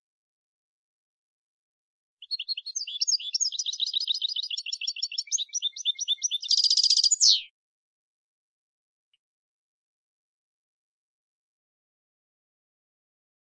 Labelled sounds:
European Goldfinch (Carduelis carduelis)
- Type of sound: song